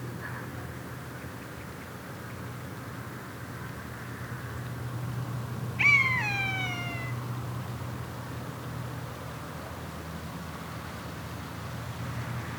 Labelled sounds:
Common Buzzard (Buteo buteo)